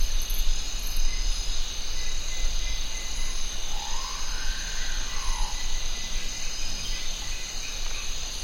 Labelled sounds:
Wattled Guan (Aburria aburri)
- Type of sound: song
- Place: Mirador de Lumbaqui, Sucumbios, Ecuador
- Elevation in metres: 950
- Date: 2012-03-26 18:40